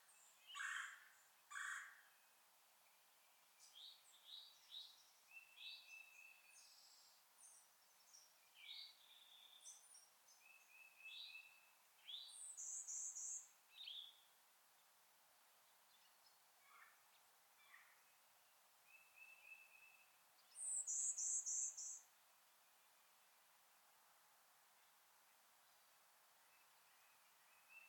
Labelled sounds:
Golden-winged Warbler (Vermivora chrysoptera)
- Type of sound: song